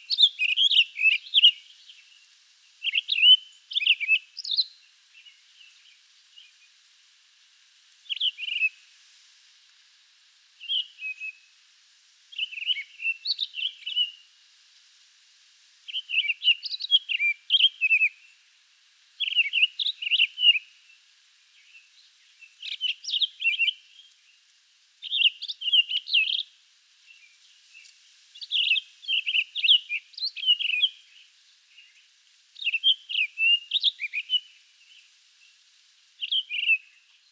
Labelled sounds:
Townsend's Solitaire (Myadestes townsendi)
- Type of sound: song